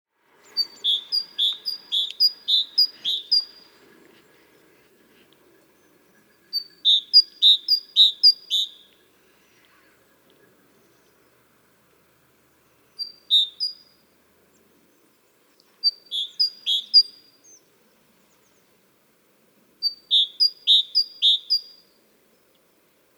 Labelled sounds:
Great Tit (Parus major)
- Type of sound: song
- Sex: male
- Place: Jessnes, Ringsaker, Hedmark, Norway
- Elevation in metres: 130
- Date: 2020-02-05 15:00